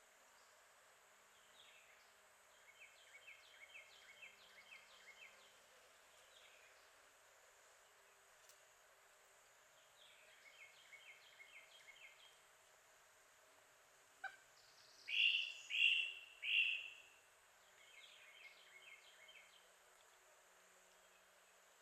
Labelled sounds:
Pileated Woodpecker (Dryocopus pileatus)
- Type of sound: call